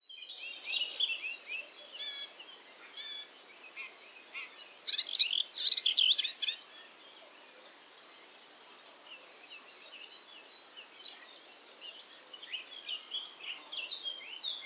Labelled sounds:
Melodious Warbler (Hippolais polyglotta)
- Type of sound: song
- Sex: male
- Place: Marval, Haute-Vienne, Nouvelle-Aquitaine, France
- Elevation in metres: 340
- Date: 2020-05-04 07:30
- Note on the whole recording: Singing from near top of a small Birch in open scrub and bushes at edge of a meadow. Song is exhibiting some mimicry, incorporating some phrases of Blackcap, of which there are many locally, and one can be heard in recording